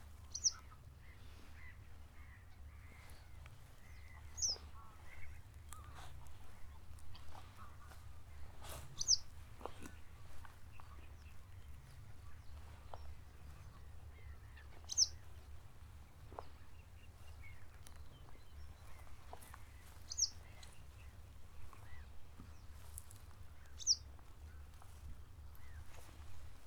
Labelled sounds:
Western Yellow Wagtail (Motacilla flava)
- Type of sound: call
- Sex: male
- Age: adult
- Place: Lake Takern, Sweden
- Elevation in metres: 100
- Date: 2022-05-22 15:00